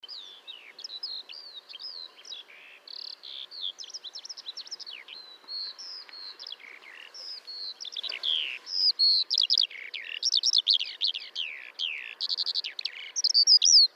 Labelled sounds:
Eurasian Skylark (Alauda arvensis)
- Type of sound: song
- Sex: male
- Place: Saint-Maurice-sur-Vingeanne, Côte-d'Or, Bourgogne-Franche-Comté, France
- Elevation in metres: 260
- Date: 2006-06-04 09:00